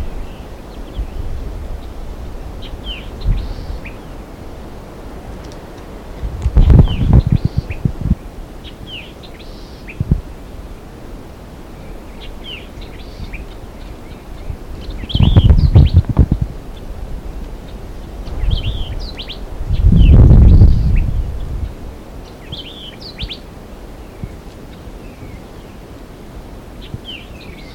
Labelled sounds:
White-eyed Vireo (Vireo griseus)
- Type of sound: song